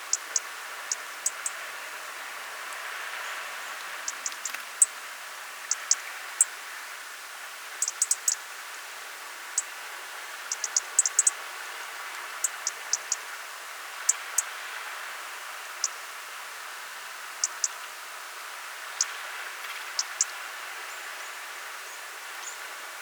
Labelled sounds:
European Robin (Erithacus rubecula)
- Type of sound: "tik" call, call
- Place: Armorique Natural Regional Park (near Ouessant), Finistère, Bretagne, France
- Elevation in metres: 30
- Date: 2018-10-29 09:00